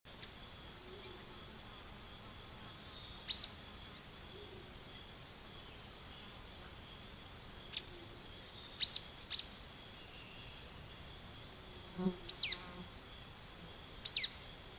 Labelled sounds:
Golden-crowned Flycatcher (Myiodynastes chrysocephalus)